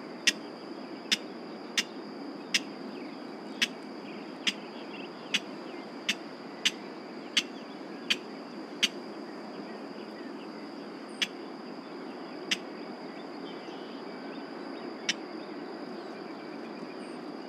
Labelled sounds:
Clapper Rail (Rallus crepitans)
- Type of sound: song